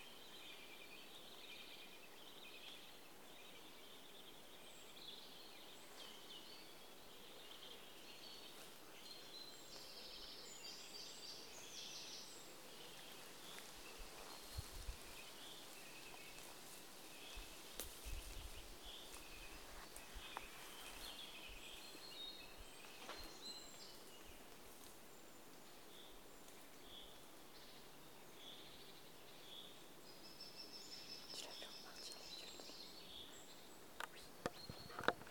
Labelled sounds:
Black Stork (Ciconia nigra)